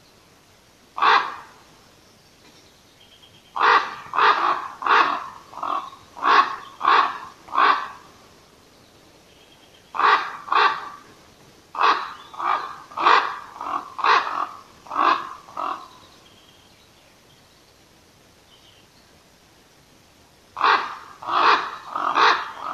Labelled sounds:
Northern Raven (Corvus corax)
- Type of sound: call